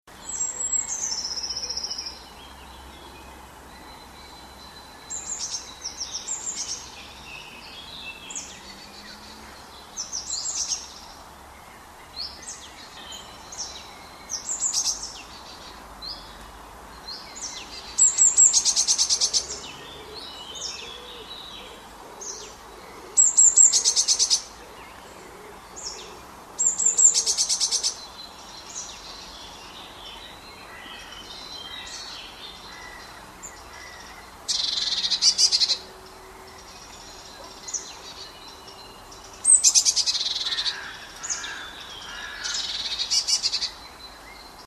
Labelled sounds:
Eurasian Blue Tit (Cyanistes caeruleus)
- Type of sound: call, song
- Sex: female, male
- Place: Königstuhl Heidelberg, Germany
- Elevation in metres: 550
- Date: 2018-05-11 06:30
- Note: male song, call call male female